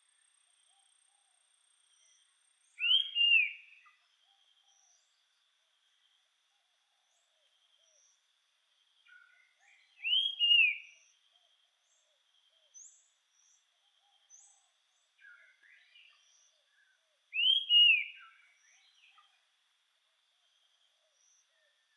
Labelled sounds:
Puff-throated Babbler (Pellorneum ruficeps)
- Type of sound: song